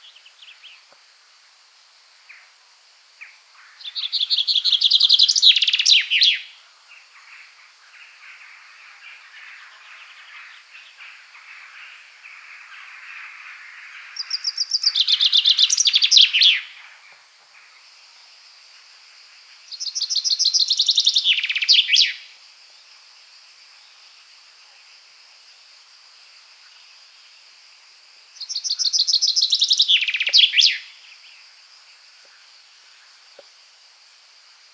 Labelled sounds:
Common Chaffinch (Fringilla coelebs)
- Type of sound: song